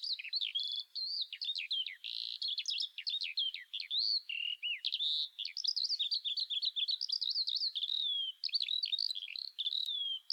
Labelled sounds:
Eurasian Skylark (Alauda arvensis)
- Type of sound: song